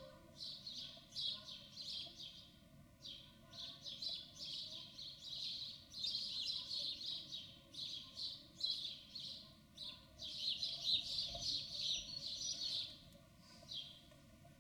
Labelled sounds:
House Sparrow (Passer domesticus)